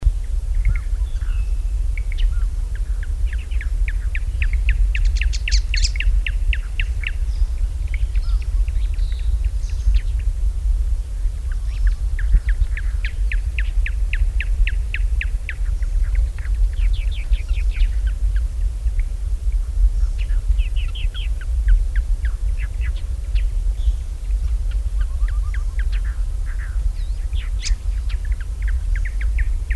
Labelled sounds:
Elegant Crescentchest (Melanopareia elegans)
- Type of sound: song
- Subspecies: elegans
- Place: Guayas: 3 km E Pacoa Beach, Ecuador
- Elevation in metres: 10
- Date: 2003-12-01 06:30
- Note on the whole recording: 2-3 birds. Arid scrub